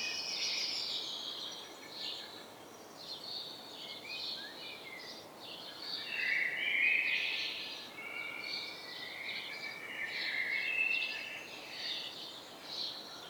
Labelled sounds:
Common Blackbird (Turdus merula)
- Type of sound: song